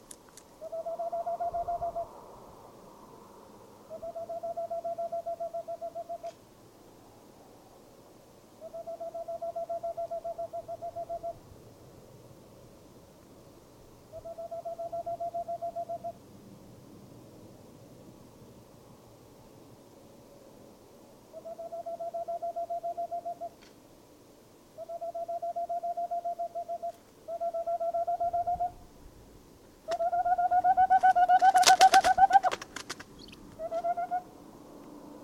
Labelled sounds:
Boreal Owl (Aegolius funereus)
- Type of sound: subsong
- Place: Signaldalen, Storfjord, Troms, Norway
- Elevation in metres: 90
- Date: 2015-03-18 21:30
- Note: Zoom H6 Telinga stereo w/dead kitten, distance 15 meters. Same bird as XC217840